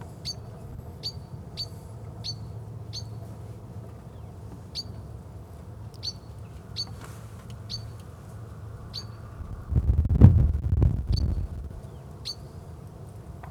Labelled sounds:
Harris's Sparrow (Zonotrichia querula)
- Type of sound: call
- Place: 1 (near Shreveport), Caddo Parish, Louisiana, United States
- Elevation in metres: 50
- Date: 2014-12-07 15:33
- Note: Fol XC217356- Brief playback only used prior to first recording